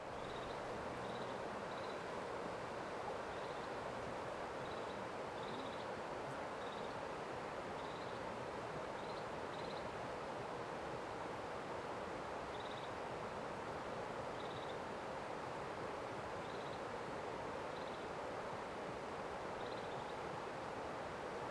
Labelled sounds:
Snow Bunting (Plectrophenax nivalis)
- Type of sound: call
- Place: Maksymets', Nadvornyans'kyi district, Ivano-Frankivsk Oblast, Ukraine
- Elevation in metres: 850
- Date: 2023-08-26 20:00